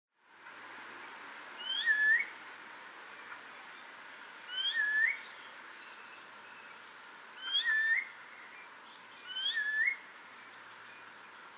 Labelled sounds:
Clay-colored Thrush (Turdus grayi)
- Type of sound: call
- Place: Estero Llano Grande SP, Weslaco, Hidalgo County, Texas, United States
- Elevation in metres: 20
- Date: 2015-05-14 11:30
- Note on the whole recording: two birds calling, with faint calls from second bird in background, including at 0:24.3